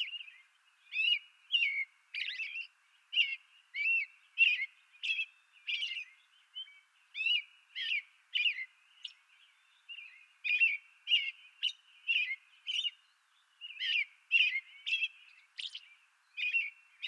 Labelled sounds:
American Robin (Turdus migratorius)
- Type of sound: dawn song